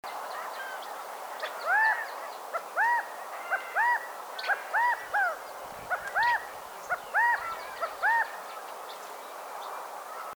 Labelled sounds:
California Quail (Callipepla californica)
- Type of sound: song
- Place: Mono Lake County Park, Mono County, California, United States
- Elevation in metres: 2000
- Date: 2015-05-20 10:20